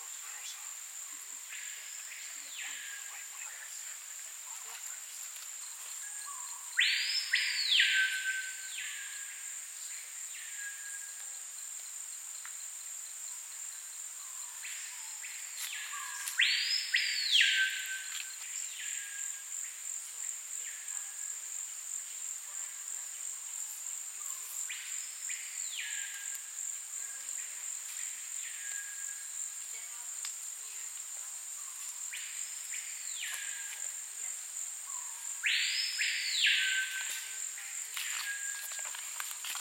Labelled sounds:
Screaming Piha (Lipaugus vociferans)
- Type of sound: call